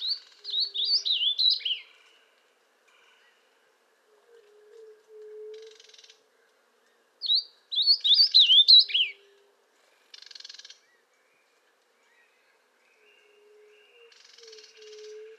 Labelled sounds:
Red-breasted Chat (Granatellus venustus)